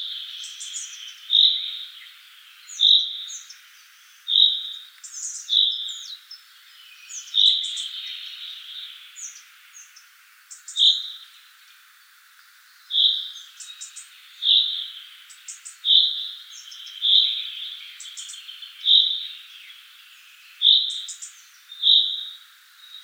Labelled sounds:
Spotted Flycatcher (Muscicapa striata)